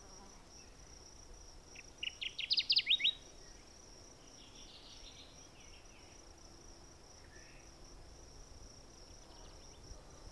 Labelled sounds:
Kirtland's Warbler (Setophaga kirtlandii)
- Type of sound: song